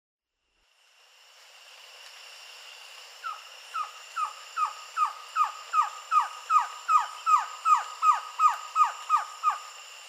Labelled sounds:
Green-backed Trogon (Trogon viridis)
- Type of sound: song
- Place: Route de Kaw - Roura, French Guiana
- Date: 2010-05-09 07:38